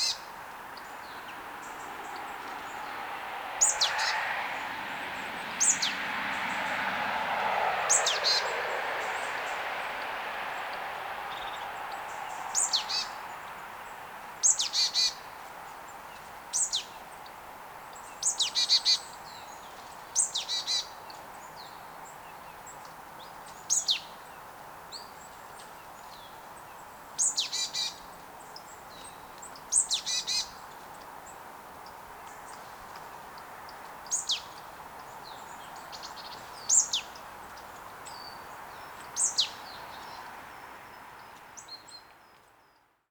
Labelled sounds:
Marsh Tit (Poecile palustris)
- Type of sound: call